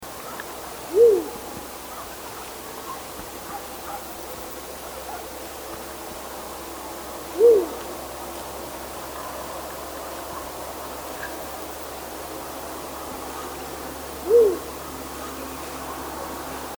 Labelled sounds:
African Wood Owl (Strix woodfordii)
- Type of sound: call
- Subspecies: umbrina
- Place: Dinsho, Bale Mnts, Ethiopia
- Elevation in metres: 3200
- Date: 2015-12-12